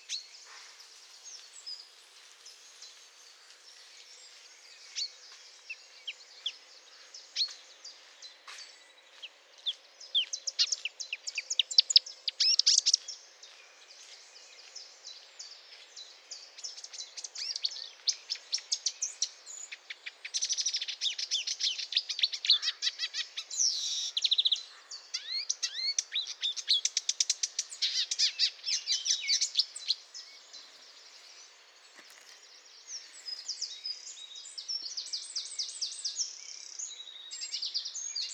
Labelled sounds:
Marsh Warbler (Acrocephalus palustris)